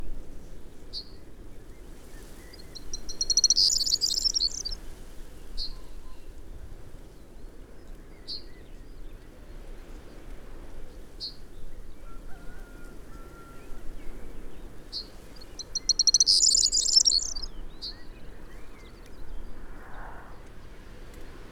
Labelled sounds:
Corn Bunting (Emberiza calandra)
- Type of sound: song
- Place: Ryedale District (near Helperthorpe), North Yorkshire, England, United Kingdom
- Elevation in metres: 80
- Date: 2013-05-11 06:26